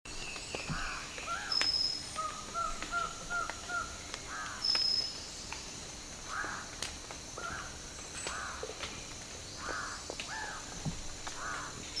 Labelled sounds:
White-shouldered Antshrike (Thamnophilus aethiops)
- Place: PNN Chiribiquete, cunaré- Amú, Colombia
- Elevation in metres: 350
- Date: 2001-01-02